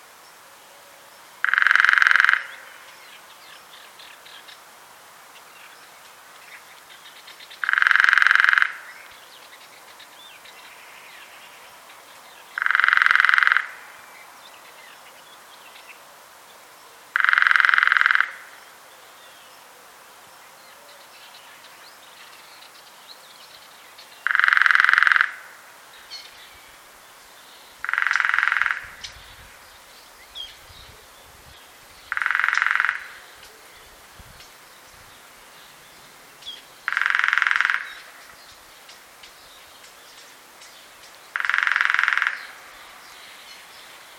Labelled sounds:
Lesser Spotted Woodpecker (Dryobates minor)
- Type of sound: drumming
- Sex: female
- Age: adult
- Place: Montpellier, Hérault, Occitanie, France
- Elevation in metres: 40
- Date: 2023-02-26 07:45